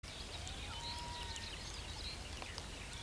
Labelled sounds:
Red-throated Loon (Gavia stellata)
- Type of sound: call
- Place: Apanasenkovskiy rayon, Stavropolskiy kray, Russian Federation
- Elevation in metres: 10
- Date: 2017-04-13 03:30